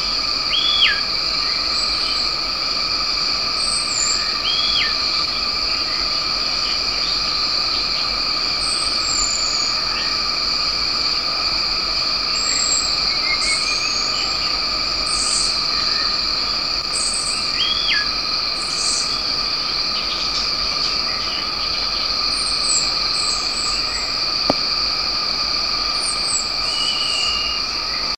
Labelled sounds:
Blue-breasted Blue Flycatcher (Cyornis herioti)
- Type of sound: song